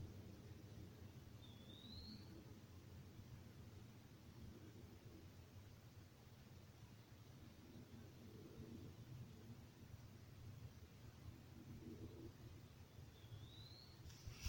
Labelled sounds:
Eastern Wood Pewee (Contopus virens)
- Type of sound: song
- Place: Saint-Bruno-de-Montarville, La Vallée-du-Richelieu, Québec, Canada
- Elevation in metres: 120
- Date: 2019-07-24 19:45